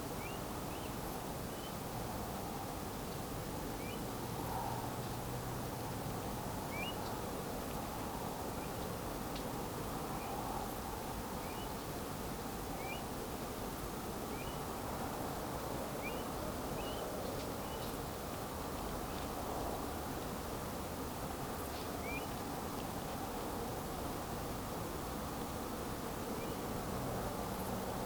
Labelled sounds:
Eurasian Stone-curlew (Burhinus oedicnemus)
- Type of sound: call, flight call, nocturnal flight call
- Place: Davron, Yvelines, Île-de-France, France
- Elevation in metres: 110
- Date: 2021-09-03 04:00